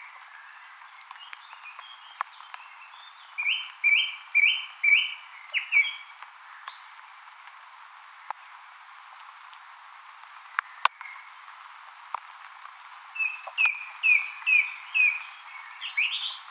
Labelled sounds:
Song Thrush (Turdus philomelos)
- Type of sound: song